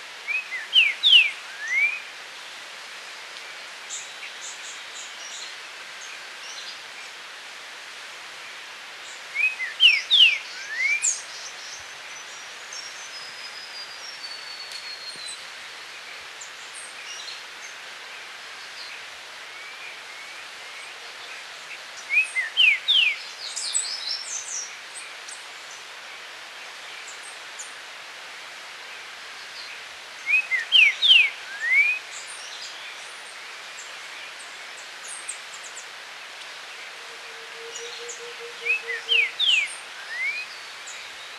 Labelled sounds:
Green-winged Saltator (Saltator similis)
- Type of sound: song